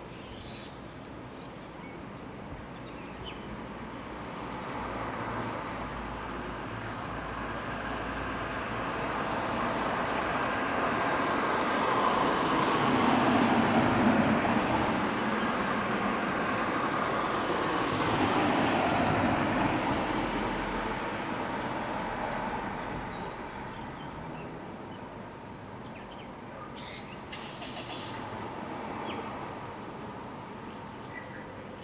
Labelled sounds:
Common Myna (Acridotheres tristis)